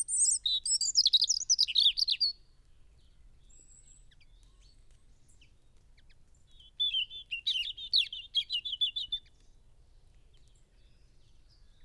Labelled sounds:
European Robin (Erithacus rubecula)
- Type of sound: song